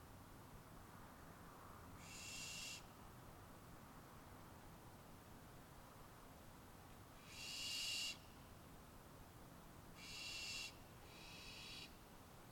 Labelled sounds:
Western Barn Owl (Tyto alba)